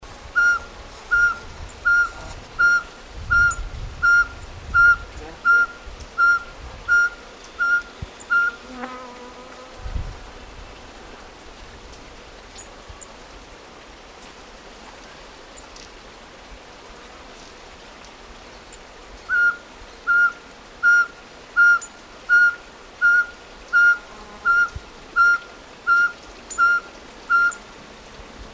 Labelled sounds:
Yungas Pygmy Owl (Glaucidium bolivianum)
- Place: Huanipaca, Peru
- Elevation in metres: 3177
- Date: 2008-07-27 00:00